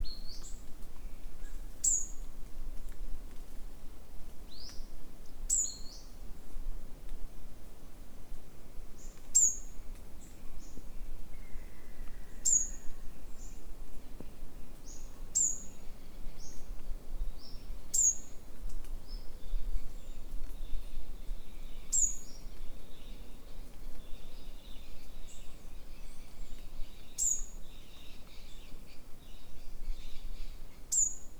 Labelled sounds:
White-rimmed Warbler (Myiothlypis leucoblephara)
- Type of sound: call
- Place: Sao Francisco de Paula National Forest, Brazil
- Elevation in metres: 900
- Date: 2015-05-26 07:00